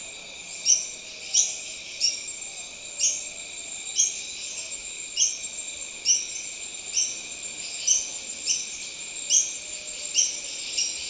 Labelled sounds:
Seven-colored Tanager (Tangara fastuosa)
- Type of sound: canto
- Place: Mata do Pau Ferro, Areia-PB, Paraíba, Brazil
- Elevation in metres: 630
- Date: 2014-06-03 16:20
- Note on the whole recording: perch-height:12m; habitat:Mata Atlântica; recorder:Sony; microphone:Sennheiser ME-066; volume setting:automático; weather:Ensolarado